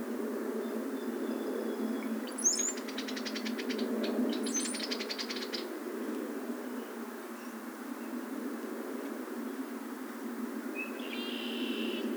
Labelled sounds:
Brown-headed Cowbird (Molothrus ater)